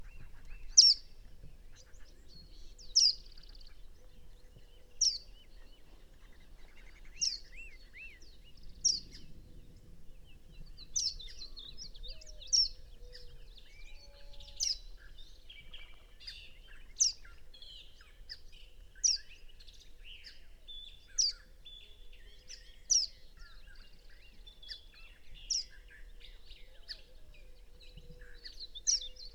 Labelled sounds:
Verdin (Auriparus flaviceps)
- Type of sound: call
- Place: General Bravo, Nuevo León, Mexico
- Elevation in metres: 260
- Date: 2017-07-23 08:00